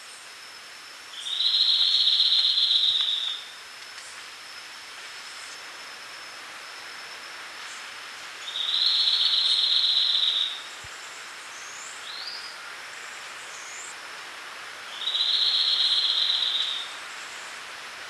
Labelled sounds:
Scalloped Antbird (Myrmoderus ruficauda)